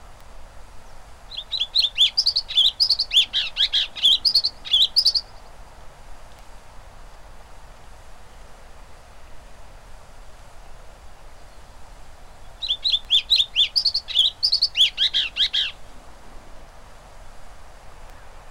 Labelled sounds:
Plumbeous Seedeater (Sporophila plumbea)
- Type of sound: song
- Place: Gran Sabana northern side, Bolivar 1100 -, Venezuela
- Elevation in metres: 1300
- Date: 2002-07-29 09:00